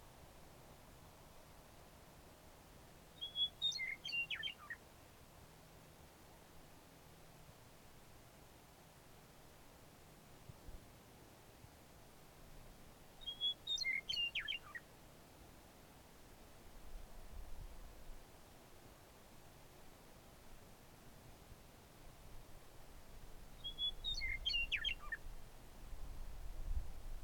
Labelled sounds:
Western Meadowlark (Sturnella neglecta)
- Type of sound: song
- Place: Cañada del Rancho, Santa Fe, Santa Fe County, New Mexico, United States
- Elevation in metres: 1900
- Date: 2018-03-25 09:18